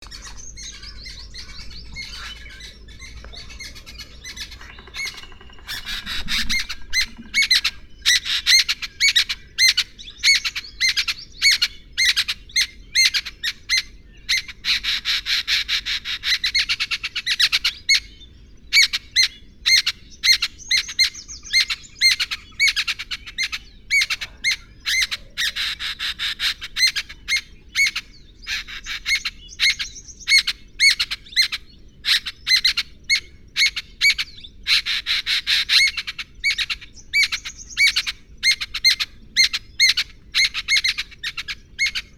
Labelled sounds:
Jungle Babbler (Argya striata)
- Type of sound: call
- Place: Bondla Wildlife Sanctuary, North Goa, Goa, India
- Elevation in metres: 320
- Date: 2009-02-06 08:00